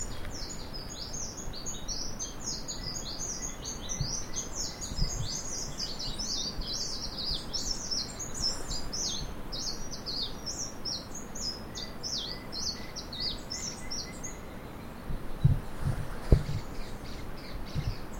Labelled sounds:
Spectacled Whitestart (Myioborus melanocephalus)
- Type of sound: song
- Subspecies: ruficoronatus
- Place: Reserva Tapichalaca, Sendero Jocotoco (stakeout), Zamora Chinchipe, Ecuador
- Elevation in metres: 2600
- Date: 2020-02-06 08:01